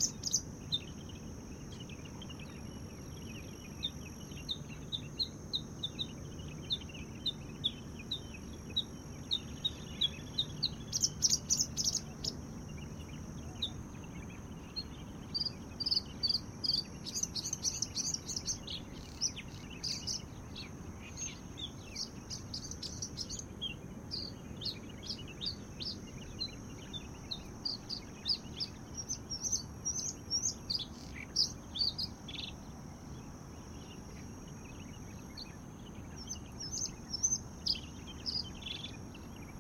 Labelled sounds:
Bluethroat (Luscinia svecica)
- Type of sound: song